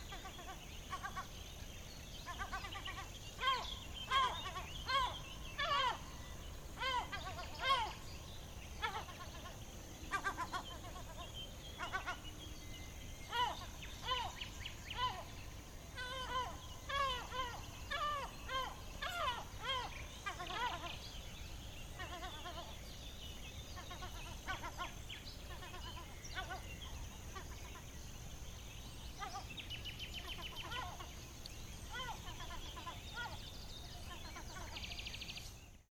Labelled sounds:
Yellow-legged Gull (Larus michahellis)
- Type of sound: call